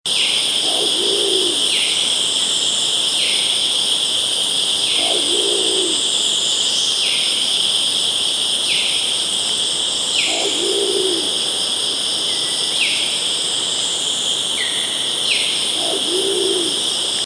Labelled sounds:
Green Imperial Pigeon (Ducula aenea)
- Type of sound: song
- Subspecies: andamanica
- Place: Chidiya Tapu (KM2), South Andaman, Andaman and Nicobar Islands, India
- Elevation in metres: 80
- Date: 2015-01-01 06:30
- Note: High in canopy of good forest